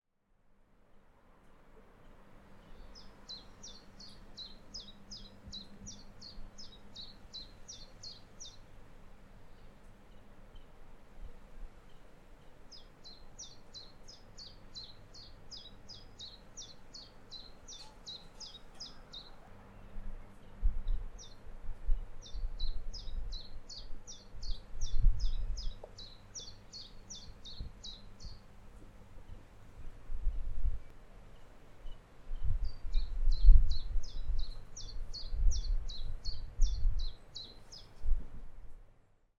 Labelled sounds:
Common Chiffchaff (Phylloscopus collybita)
- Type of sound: song
- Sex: male
- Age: adult
- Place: Arrondissement de Lannion (near Trégastel), Côtes-d'Armor, Bretagne, France
- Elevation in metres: 10
- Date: 2022-05-24 09:00